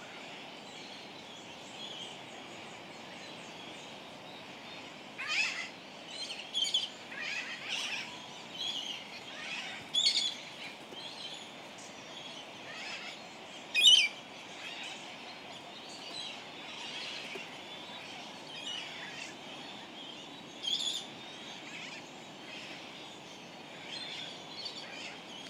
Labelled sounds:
Sooty Tern (Onychoprion fuscatus)
- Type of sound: flight call